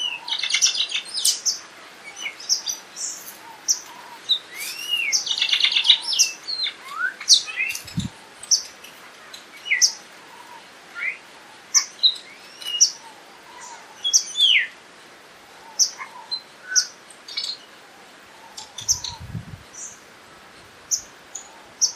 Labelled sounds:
Variable Oriole (Icterus pyrrhopterus)
- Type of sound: song